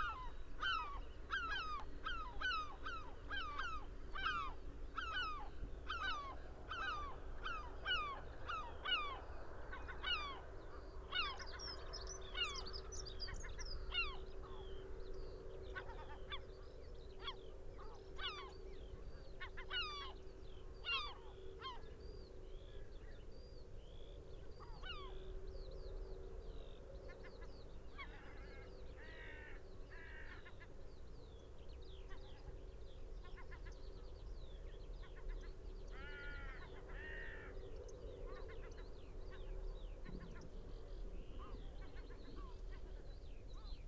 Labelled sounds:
European Herring Gull (Larus argentatus)